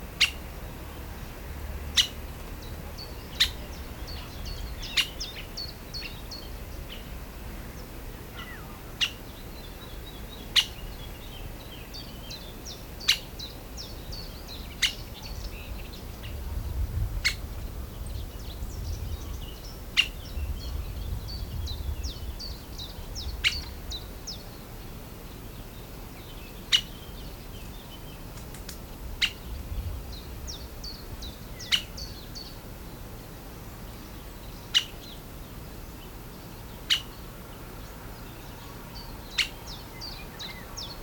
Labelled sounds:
Syrian Woodpecker (Dendrocopos syriacus)
- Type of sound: call
- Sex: female
- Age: adult
- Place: Glodeni, Comuna Glodeni, Județul Mureș, Romania
- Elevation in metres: 340
- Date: 2022-05-14 11:43